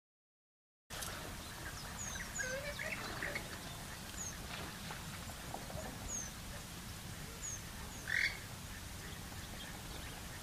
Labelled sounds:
Western Swamphen (Porphyrio porphyrio)
- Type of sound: call